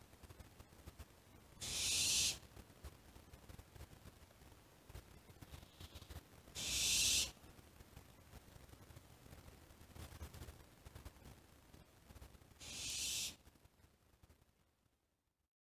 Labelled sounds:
Australian Masked Owl (Tyto novaehollandiae)
- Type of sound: begging call